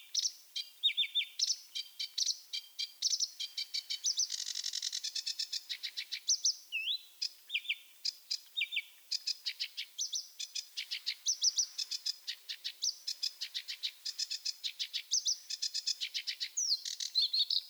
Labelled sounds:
Sedge Warbler (Acrocephalus schoenobaenus)
- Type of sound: song